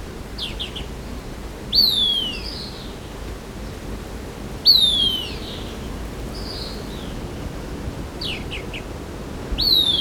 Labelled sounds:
Caribbean Elaenia (Elaenia martinica)